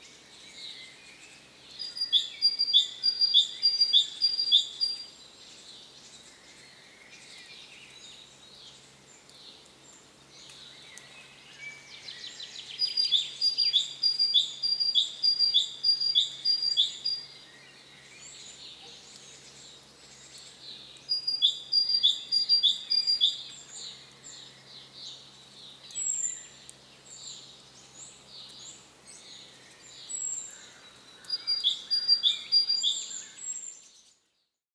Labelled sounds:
Great Tit (Parus major)
- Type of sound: song